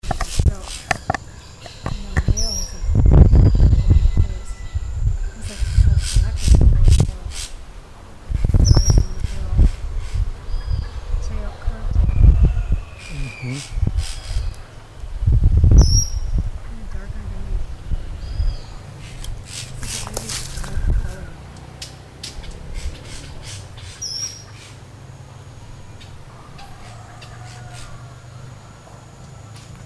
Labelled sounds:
Red-throated Ant Tanager (Habia fuscicauda)
- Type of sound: call
- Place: Jardin Botanico Turbaco, Bolivar, Colombia
- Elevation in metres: 120
- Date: 2014-04-04 10:00
- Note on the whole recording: Dos individuos, macho y hembra forrajeando en un matorral bajo debajo de arboles mas grandes, a media altura en un grupo de melastomataceas